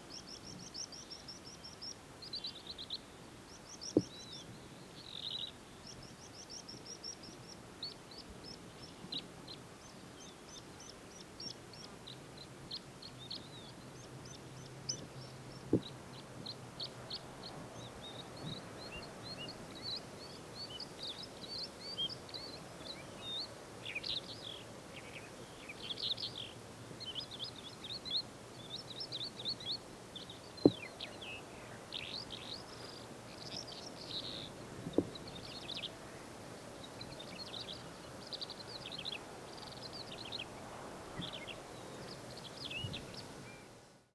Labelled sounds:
Calandra Lark (Melanocorypha calandra)
- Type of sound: song